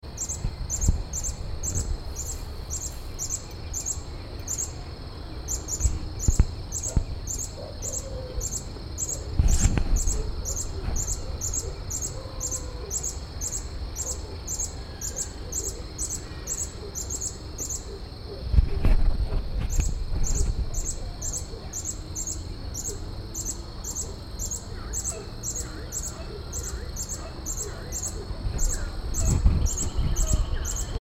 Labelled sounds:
Planalto Hermit (Phaethornis pretrei)
- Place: Iporá, State of Goiás, Brazil
- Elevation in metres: 650
- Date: 2012-06-01 07:16
- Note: Recorded in a swamp from Tamanduá Farm. I thank Stella K. Moreira and Kelma A. Santos to the helpful during fieldwork, and Herman Reddies to the correct identification